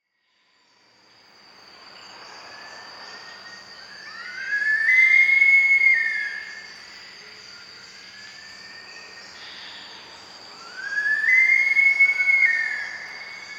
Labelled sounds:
Green-backed Kingfisher (Actenoides monachus)
- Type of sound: song
- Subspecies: monachus
- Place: Sulawesi: Tangkoko lowlands, Indonesia
- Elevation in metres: 30
- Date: 2018-05-04 05:00